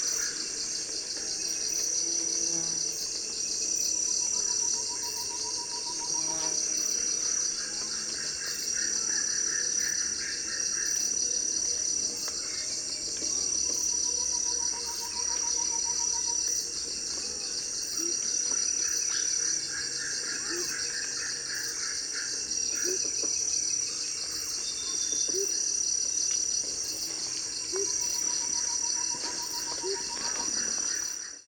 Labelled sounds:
Blue-headed Crested Flycatcher (Trochocercus nitens)
- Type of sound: song